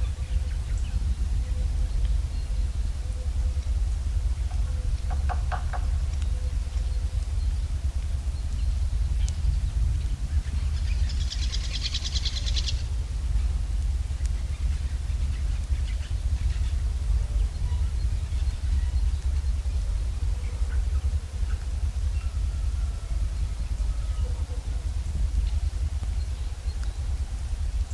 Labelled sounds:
Great Spotted Woodpecker (Dendrocopos major)